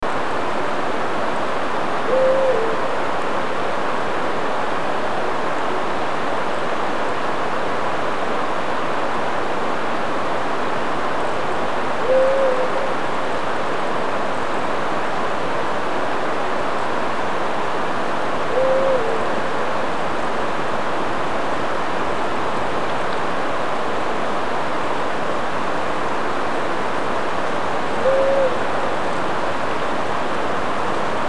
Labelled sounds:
Eurasian Eagle-Owl (Bubo bubo)
- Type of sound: song
- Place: Cavigliano, Locarno, Ticino, Switzerland
- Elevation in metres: 400
- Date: 2019-02-09 00:00